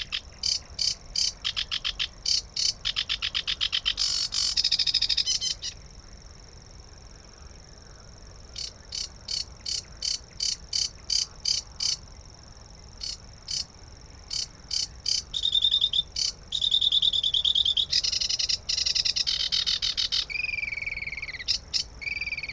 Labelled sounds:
Sedge Warbler (Acrocephalus schoenobaenus)
- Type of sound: song